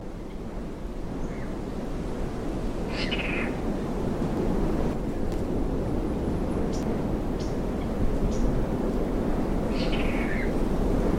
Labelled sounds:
Squirrel Cuckoo (Piaya cayana)
- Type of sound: call, song
- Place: Campeche, Florianópolis, Santa Catarina state, Brazil
- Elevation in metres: 300
- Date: 2014-08-05 11:30